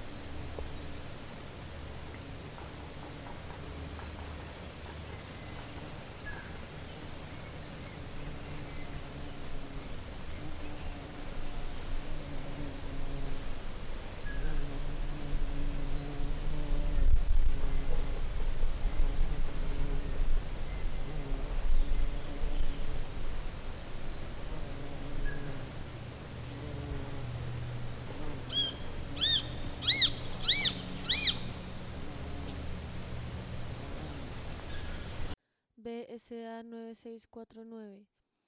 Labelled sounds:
Roadside Hawk (Rupornis magnirostris)
- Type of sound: song